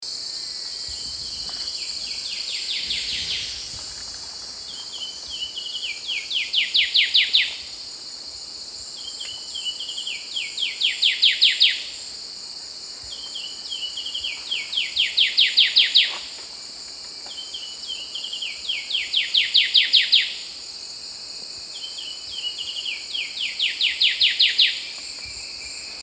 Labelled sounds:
Buff-rumped Warbler (Myiothlypis fulvicauda)
- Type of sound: song
- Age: adult
- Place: Rio Javarí, AM. Reserva Natural Palmarí, Brazil
- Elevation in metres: 80
- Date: 2020-09-22 08:00